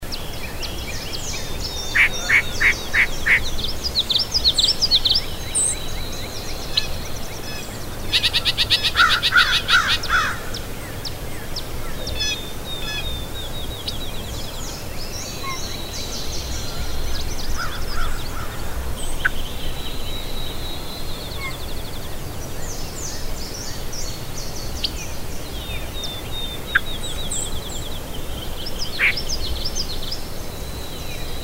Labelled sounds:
Yellow-breasted Chat (Icteria virens)
- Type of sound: song
- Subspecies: virens
- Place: Forks of the River, Knoxville, Tennessee, United States
- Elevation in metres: 100
- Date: 2009-06-18